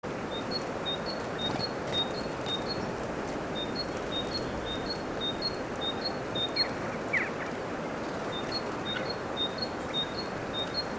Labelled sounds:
Great Tit (Parus major)
- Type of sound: song
- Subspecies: major
- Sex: male
- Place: Cheboksary, gorod Cheboksary, Республика Чувашская - Чувашия, Russian Federation
- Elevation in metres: 190
- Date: 2015-02-22 10:30